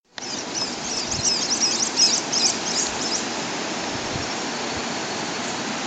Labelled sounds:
White-collared Swift (Streptoprocne zonaris)
- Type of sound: flight call
- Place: Los Naranjos, Santa María, Boyacá, Colombia
- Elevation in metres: 1100
- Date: 2016-05-27 11:30